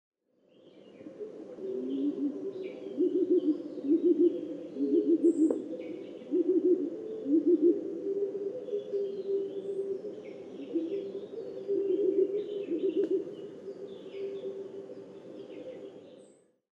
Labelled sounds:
Nilgiri Wood Pigeon (Columba elphinstonii)
- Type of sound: song
- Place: Deshadan Mountain Resort, Munnar, Idukki County, Kerala, India
- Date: 2017-04-14 16:30